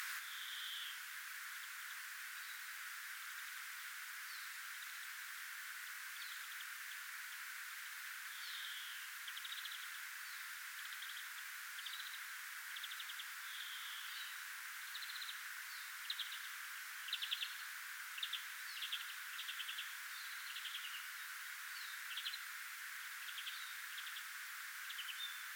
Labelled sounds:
European Greenfinch (Chloris chloris)
- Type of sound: call, song
- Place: Siebentischwald, Augsburg, Bavarian Swabia, Bavaria(katta 1), Germany
- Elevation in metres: 500
- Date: 2016-02-09 14:00
- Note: "wuschen & call" -- in mixed forest -- sound was trapped